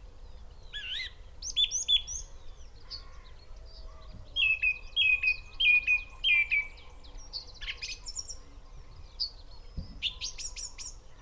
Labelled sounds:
Song Thrush (Turdus philomelos)
- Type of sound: song